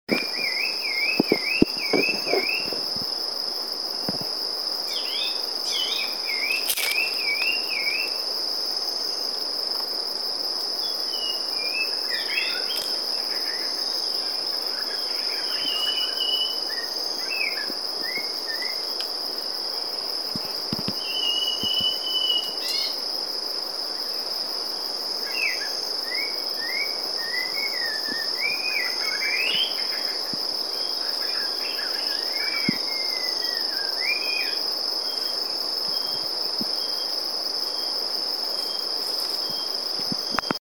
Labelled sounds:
Grey-winged Robin-Chat (Cossypha polioptera)
- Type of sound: song
- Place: Kinkiizi, Kanungu, Western Region, Uganda
- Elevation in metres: 1500
- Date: 2015-07-16 18:11